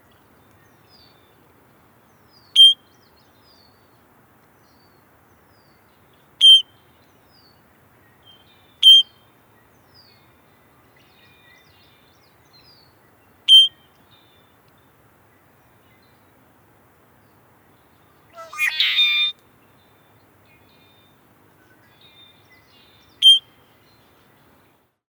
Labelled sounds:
Red-winged Blackbird (Agelaius phoeniceus)